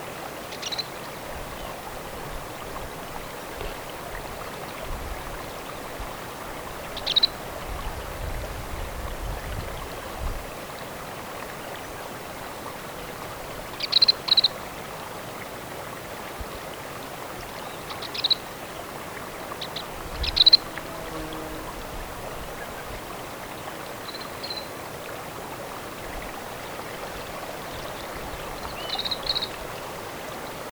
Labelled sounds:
Patagonian Forest Earthcreeper (Upucerthia saturatior)
- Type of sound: call